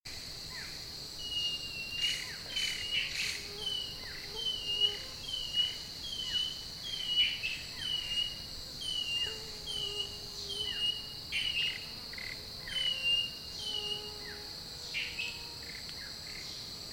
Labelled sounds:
Cinereous Mourner (Laniocera hypopyrra)
- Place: PNN Chiribiquete, sararamano, Colombia
- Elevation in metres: 350
- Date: 2000-01-04